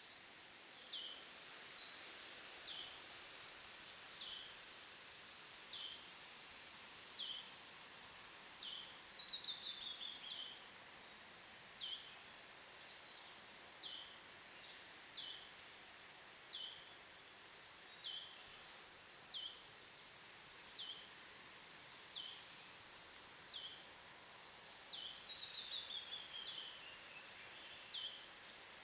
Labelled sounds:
Golden-cheeked Warbler (Setophaga chrysoparia)
- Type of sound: song